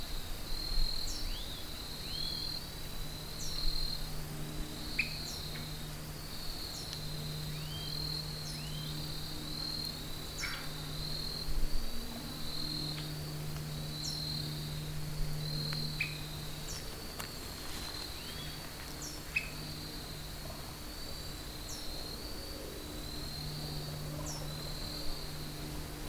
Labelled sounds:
Blue-tufted Starthroat (Heliomaster furcifer)
- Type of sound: call
- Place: Taquaral de Goiás, Taquaral de Goiás, Goiás, Brazil
- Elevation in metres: 750
- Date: 2023-06-22 10:39